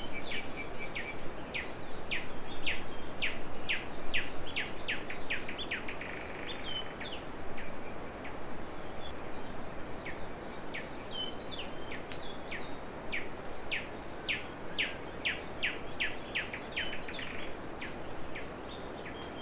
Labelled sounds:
Common Bush Tanager (Chlorospingus flavopectus)